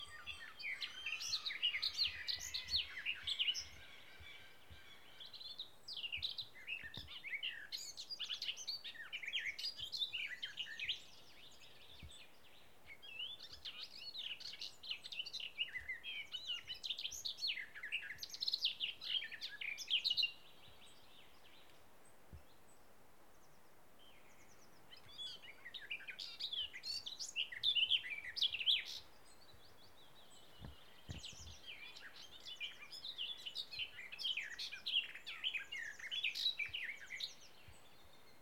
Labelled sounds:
Garden Warbler (Sylvia borin)
- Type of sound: song
- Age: adult
- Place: Harudden, Sundsvall, Västernorrlands län, Sweden
- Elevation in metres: 0
- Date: 2020-05-29 05:00